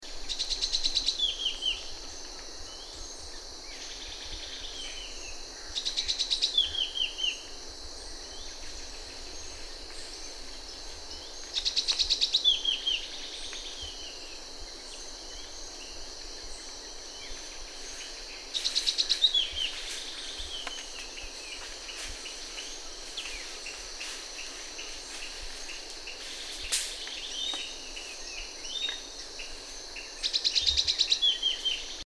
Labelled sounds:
Grey Antwren (Myrmotherula menetriesii)
- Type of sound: call
- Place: Apuí, Amazonas, Brazil
- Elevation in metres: 110
- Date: 2017-06-24 07:00